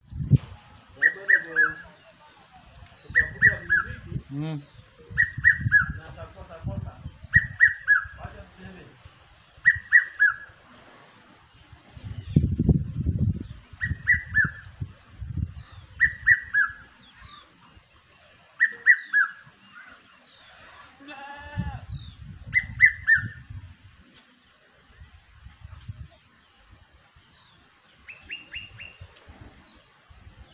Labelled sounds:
Red-chested Cuckoo (Cuculus solitarius)
- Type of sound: call, song
- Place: Mandegee farm, oloitoktok, Kenya
- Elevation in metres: 1500
- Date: 2020-12-10 9:48
- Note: bird giving a call at the end of a recording